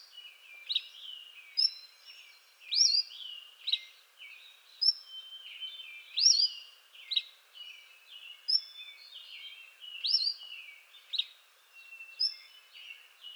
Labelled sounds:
Cordilleran Flycatcher (Empidonax occidentalis)
- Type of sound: dawn song